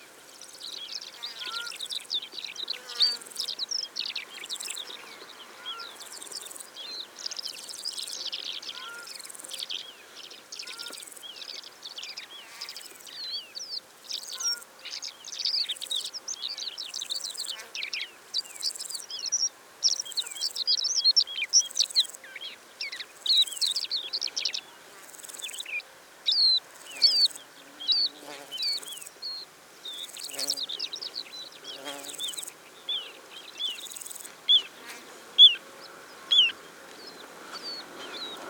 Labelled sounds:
Asian Short-toed Lark (Alaudala cheleensis)
- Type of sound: song
- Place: Torma Lake, Buryatia, Russian Federation
- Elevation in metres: 550
- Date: 2019-06-24 10:30